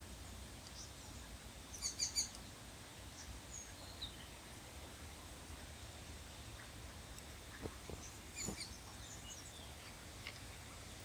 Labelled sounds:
Black-headed Honeyeater (Melithreptus affinis)
- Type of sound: call
- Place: Wynyard, Waratah-Wynyard Council, Tasmania, Australia
- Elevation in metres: 20
- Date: 2017-04-21 10:30